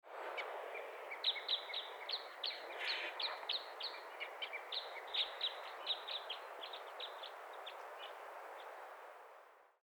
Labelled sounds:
Red Crossbill (Loxia curvirostra)
- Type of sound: call
- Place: Gmina Lipowiec Kościelny, Mława County, Masovian Voivodeship, Poland
- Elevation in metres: 160
- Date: 2014-02-01 10:30